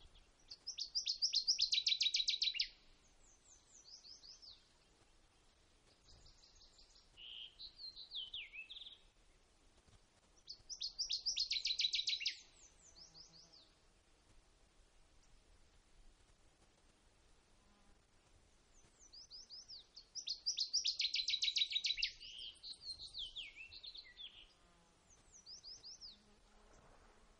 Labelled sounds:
Northern Waterthrush (Parkesia noveboracensis)
- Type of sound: song